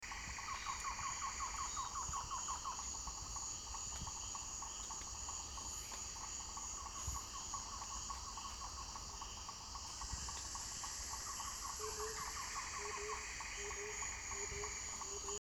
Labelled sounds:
Cocha Antshrike (Thamnophilus praecox)
- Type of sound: song
- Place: Sani lodge, Napo, Ecuador
- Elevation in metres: 250
- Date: 2006-11-30